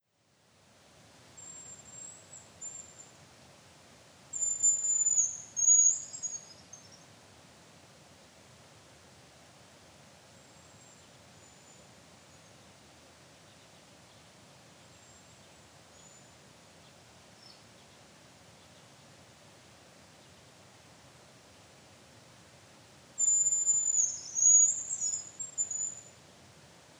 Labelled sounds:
Hazel Grouse (Tetrastes bonasia)
- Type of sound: song
- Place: Vindeln, Vindeln Municipality, Västerbottens län, Sweden
- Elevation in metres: 170
- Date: 2022-01-23 09:00